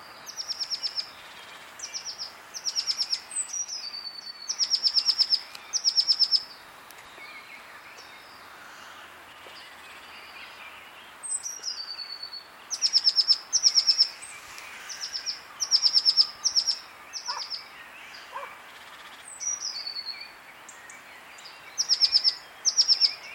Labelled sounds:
Eurasian Blue Tit (Cyanistes caeruleus)
- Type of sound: call, song
- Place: Wolfisberg, Wangen, Bern, Switzerland
- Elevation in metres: 800
- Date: 2015-04-03 07:55
- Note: two birds use this song/call? perched and as flightcall (song). I have never heard this soundtyp from Bluetit